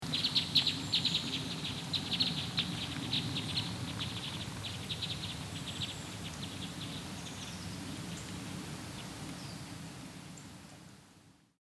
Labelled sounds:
Red Crossbill (Loxia curvirostra)
- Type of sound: flight call
- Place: Naturpark Stromberg-Heuchelberg, Baden-Württemberg, Germany
- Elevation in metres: 420
- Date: 2015-08-10
- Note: Type D. Crossbills in low flight over mixed forest. Morning